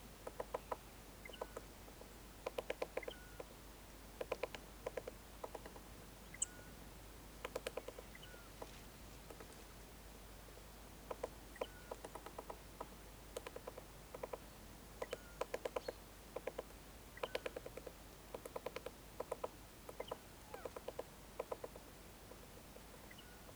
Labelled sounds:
Lesser Spotted Woodpecker (Dryobates minor)
- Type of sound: Pecking at a tree trunk